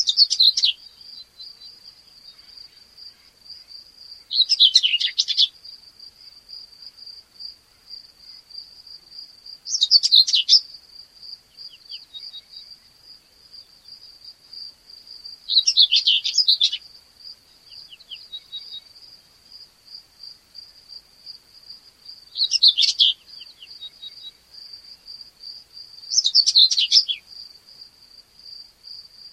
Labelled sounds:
Common Whitethroat (Curruca communis)
- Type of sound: song